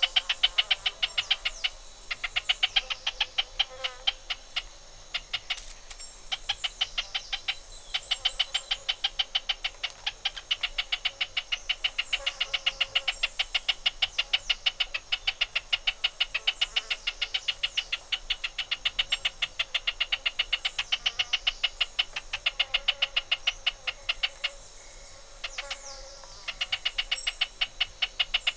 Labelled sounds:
Pinto's Spinetail (Synallaxis infuscata)
- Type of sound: song